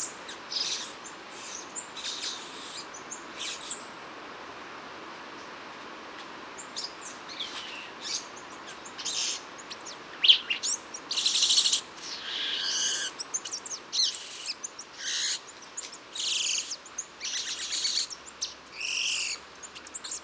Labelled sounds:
Thick-billed Euphonia (Euphonia laniirostris)
- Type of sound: song